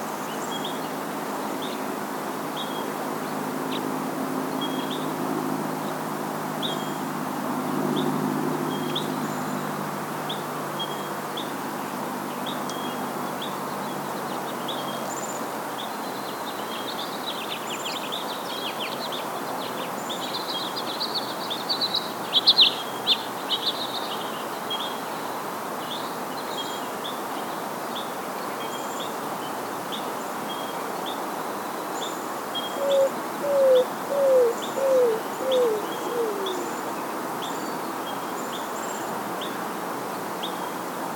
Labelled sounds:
Greater Roadrunner (Geococcyx californianus)
- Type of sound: call